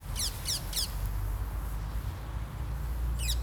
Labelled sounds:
Rose-ringed Parakeet (Psittacula krameri)
- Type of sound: flight call
- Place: Vicarage Lane (near Poynton), Cheshire East, England, United Kingdom
- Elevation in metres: 90
- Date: 2023-12-19 10:30